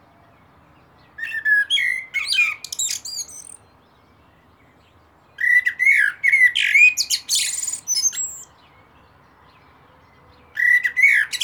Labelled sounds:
Common Blackbird (Turdus merula)
- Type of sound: song